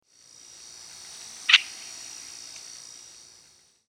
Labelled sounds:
Ringed Kingfisher (Megaceryle torquata)
- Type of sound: flight call
- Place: Queimados, Rio de Janeiro, Brazil
- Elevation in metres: 60
- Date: 2020-08-18 09:03